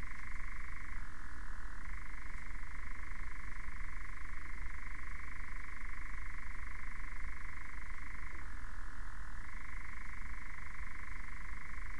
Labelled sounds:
European Nightjar (Caprimulgus europaeus)